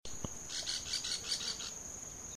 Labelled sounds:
Cardinal Woodpecker (Dendropicos fuscescens)
- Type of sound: song
- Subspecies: stresemanni
- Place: Lazy J Ranch, Lusaka, Zambia
- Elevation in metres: 1311
- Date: 2012-06-23